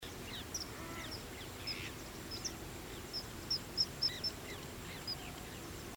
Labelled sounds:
Common Kingfisher (Alcedo atthis)
- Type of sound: call
- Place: saldi pond, India
- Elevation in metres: 1
- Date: 2011-11-10